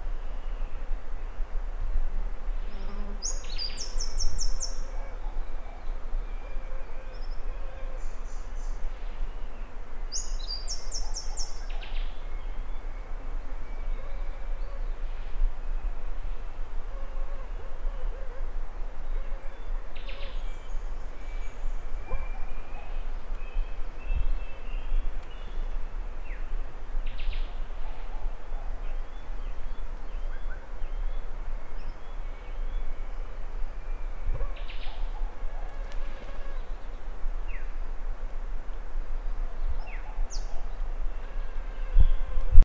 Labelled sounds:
Mistletoebird (Dicaeum hirundinaceum)
- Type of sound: song